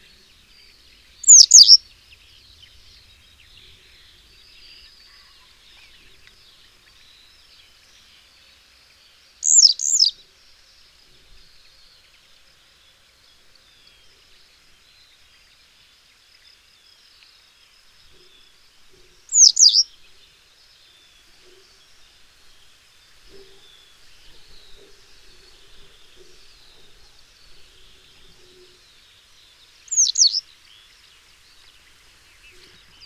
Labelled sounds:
Western Yellow Wagtail (Motacilla flava)
- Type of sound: song